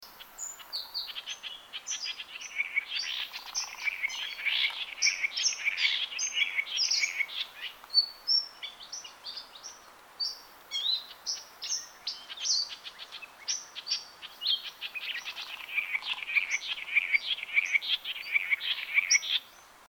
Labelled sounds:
Cape Batis (Batis capensis)
- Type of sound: song
- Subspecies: sola
- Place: Zambian Guesthouse, Nyika NP, Zambia
- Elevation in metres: 2200
- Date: 2023-10-05